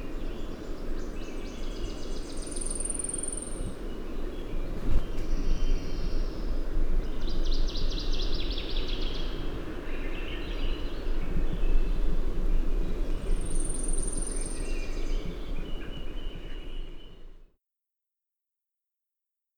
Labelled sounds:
Blackpoll Warbler (Setophaga striata)
- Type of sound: song